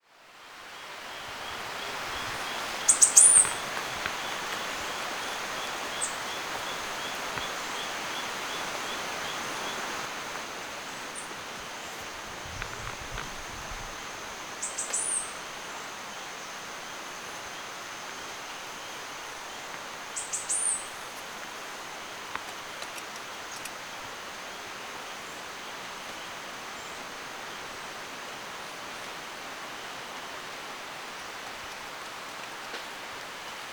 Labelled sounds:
Black-and-gold Tanager (Bangsia melanochlamys)
- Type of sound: song
- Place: Antioquia, Municipio de Yarumal, Vereda Corcovado, carretera entre el Alto de Ventanas y el Cedro, Finca Villa Nueva., Colombia
- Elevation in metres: 2100
- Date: 2013-05-23 12:00
- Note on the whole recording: Dos individuos, bosque..Reference:OHMYA _0474